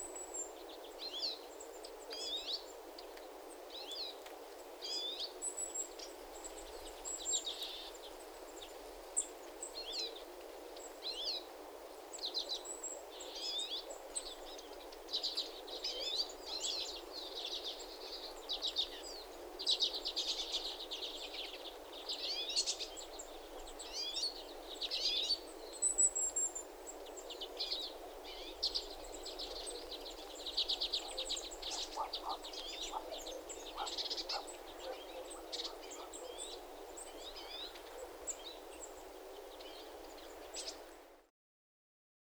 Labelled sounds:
Common Redpoll (Acanthis flammea)